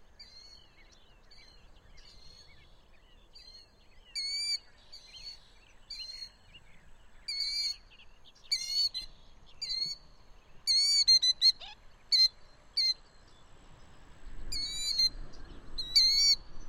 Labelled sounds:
Killdeer (Charadrius vociferus)